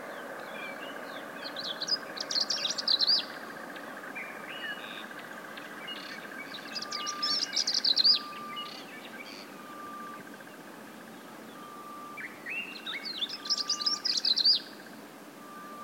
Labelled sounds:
Grey-headed Bushshrike (Malaconotus blanchoti)
- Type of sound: call
- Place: Rustenburg, Bojanala, North West, South Africa
- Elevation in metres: 1300
- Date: 2018-09-23 06:00